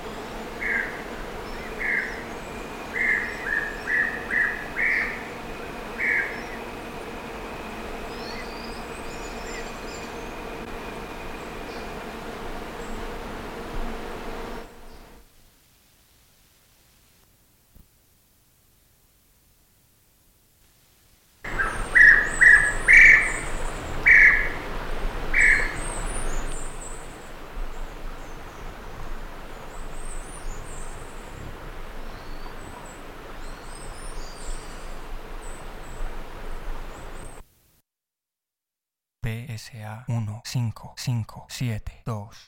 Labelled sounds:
Tawny-breasted Tinamou (Nothocercus julius)